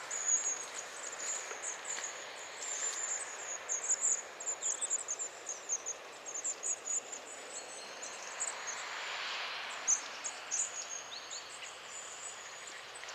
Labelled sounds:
Long-tailed Tit (Aegithalos caudatus)
- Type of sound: flight call
- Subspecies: europaeus
- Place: Herblay, Val-d'Oise, Île-de-France, France
- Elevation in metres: 20
- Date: 2019-11-24 08:30